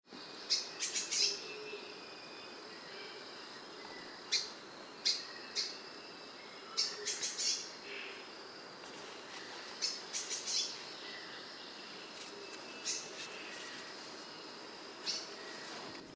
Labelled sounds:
Vogelkop Scrubwren (Aethomyias rufescens)
- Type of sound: call
- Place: Arfak Mountains, Vogelkop, Papua, Indonesia
- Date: 2009-08-02